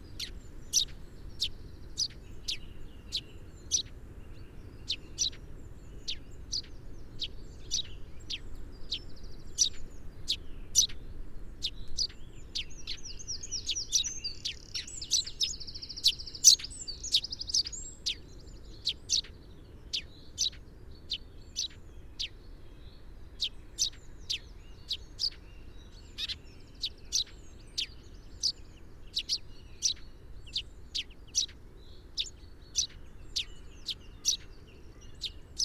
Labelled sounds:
Eurasian Tree Sparrow (Passer montanus)
- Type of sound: call